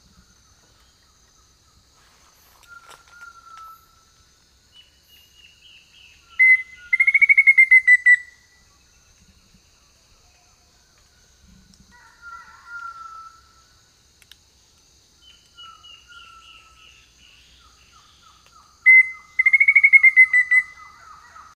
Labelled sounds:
Black-faced Antthrush (Formicarius analis)
- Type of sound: song